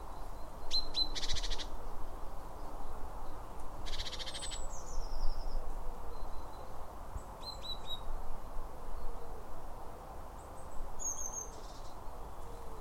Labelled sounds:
Great Tit (Parus major)
- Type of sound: call
- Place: Oxford Island, Lough Neagh, Co. Armagh, Northern Ireland, United Kingdom
- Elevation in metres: 10
- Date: 2013-08-08 08:30
- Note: I consider this an important example of Great Tit mimicking other species that it knows to be present in its territory and, through copying their voice, intentionally drawing them in to join with the Great Tit in observing a trespasser, predator or anything that the Great Tit regards as worth investigating. In this instance, I am the curiosity. The recording begins (during the first two seconds) with a popular 'pink, pink' refrain that precedes Great Tit's diagnostic 'revving' [please read detailed comments of XC202429 to establish what I mean by 'revving']. The 'pink, pink' seems to function as a copy of the same note commonly used by Chaffinch. At 0:04, the 'pink, pink' is dropped and only revving is uttered. After 0:04 (but closer to the fifth second) a faint Blue Tit call (this tuneful note serves as both song and alarm call) is heard in the background. Just after 0:07, the Great Tit delivers 'pink, pink, pink'. In the following few seconds the Great Tit moved farther off but, at 0:11, it prefaces revving with the trill of a Long-tailed Tit. Indeed, Long-tailed Tits were in the immediate area and, shortly after, both they and more Blue and Coal Tits all appeared like rats responding to the summons of the 'Pied Piper' Great Tit